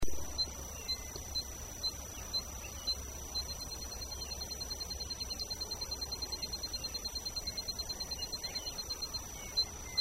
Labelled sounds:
Dwarf Tinamou (Taoniscus nanus)
- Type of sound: song
- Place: Corrego Cristal, Cristalina, Goias, Brazil
- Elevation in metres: 1020
- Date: 2008-02-11 6:30
- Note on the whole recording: Fragments of cerrado between culture of soybean-Femea cantando